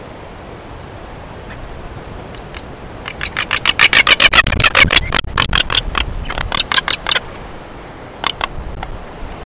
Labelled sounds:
Red-footed Booby (Sula sula)
- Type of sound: flight call
- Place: Tromelin Island, France
- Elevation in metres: 10
- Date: 2013-04-20 07:00
- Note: Calls of an adult arriving at nest